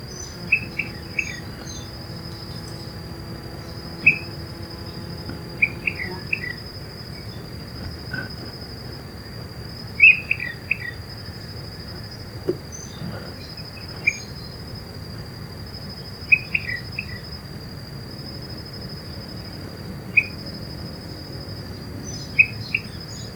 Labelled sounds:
Brown-crested Flycatcher (Myiarchus tyrannulus)
- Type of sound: song
- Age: adult
- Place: Setor Samambaia, mata seca, perto da UFG-Agronomia, Goiânia-Goiás, Brazil
- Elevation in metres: 750
- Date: 2021-01-25 6:46